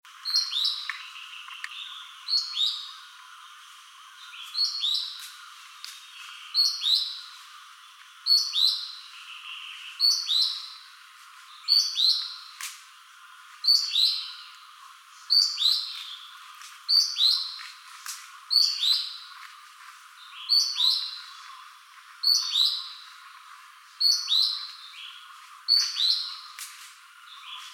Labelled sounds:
Hodgson's Hawk-Cuckoo (Hierococcyx nisicolor)
- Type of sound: song
- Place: Eaglenest Wildlife Sanctuary, Arunachal Pradesh, India
- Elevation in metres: 1800
- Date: 2012-04-26 15:30
- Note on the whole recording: Natural calls from high in a tree. Seen well